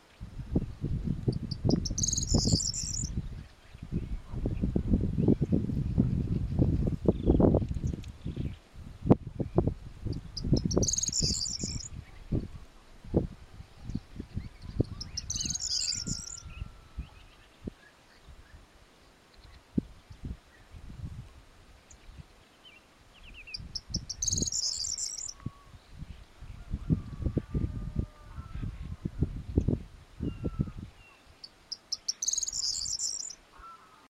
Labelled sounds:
Corn Bunting (Emberiza calandra)
- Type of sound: song